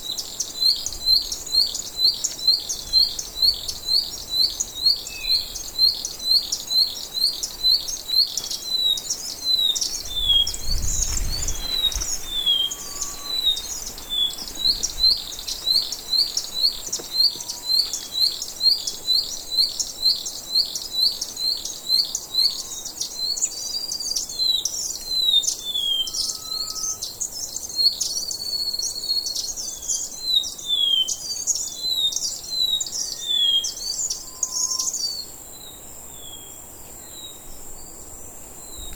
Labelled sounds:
Giant White-eye (Megazosterops palauensis)
- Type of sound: song